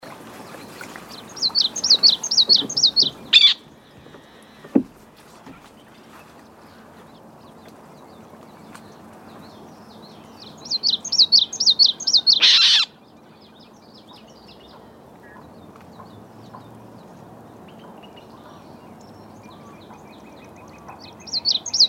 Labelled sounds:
Common Yellowthroat (Geothlypis trichas)
- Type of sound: song
- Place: Revelstoke, Columbia-Shuswap, British Columbia, Canada
- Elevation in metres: 440
- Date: 2017-06-28 08:00